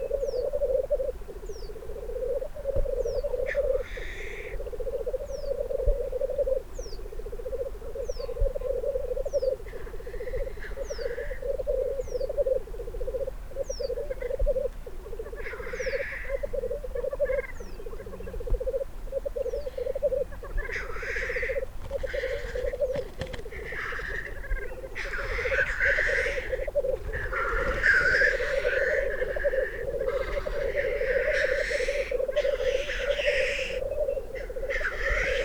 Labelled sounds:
Black Grouse (Lyrurus tetrix)